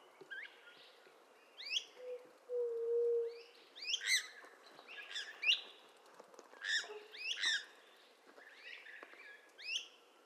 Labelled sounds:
White-tipped Dove (Leptotila verreauxi)
- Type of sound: song